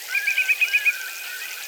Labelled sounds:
Eurasian Whimbrel (Numenius phaeopus)
- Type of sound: call
- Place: Nordfriesland (near Vollerwiek), Schleswig-Holstein, Germany
- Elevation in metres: 0
- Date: 2023-08-21 21:00